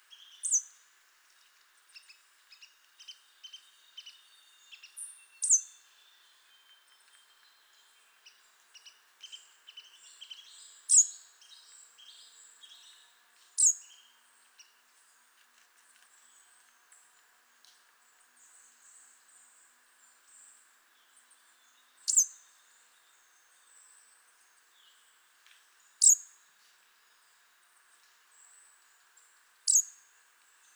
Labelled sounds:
Red Warbler (Cardellina rubra)
- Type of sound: call
- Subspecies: rubra
- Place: Mex DF entrance Desierto de los Leones, Mexico
- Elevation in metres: 2900
- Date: 2023-07-05 06:30
- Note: feeding chicks